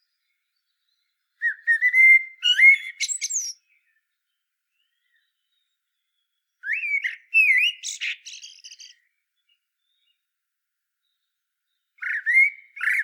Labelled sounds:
Common Blackbird (Turdus merula)
- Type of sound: song